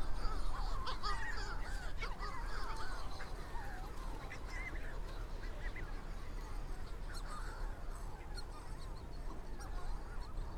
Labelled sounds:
Manx Shearwater (Puffinus puffinus)
- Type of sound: call